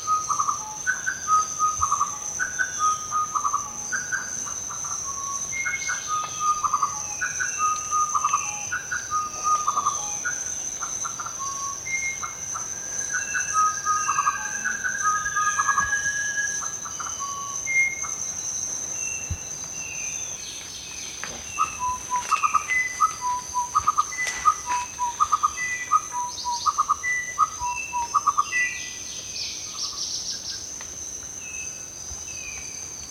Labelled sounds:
Song Wren (Cyphorhinus phaeocephalus)
- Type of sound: song